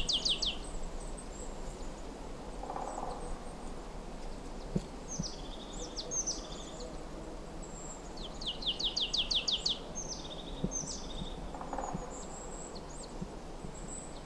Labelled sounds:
Marsh Tit (Poecile palustris)